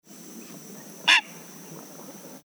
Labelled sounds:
Purple Heron (Ardea purpurea)
- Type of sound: flight call
- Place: Mabamba Bay, Busiro (near Entebbe), Wakiso, Central Region, Uganda
- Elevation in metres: 1100
- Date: 2015-02-22 08:28